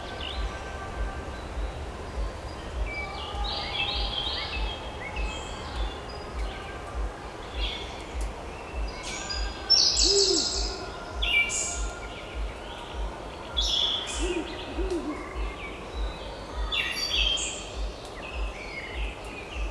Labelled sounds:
Ural Owl (Strix uralensis)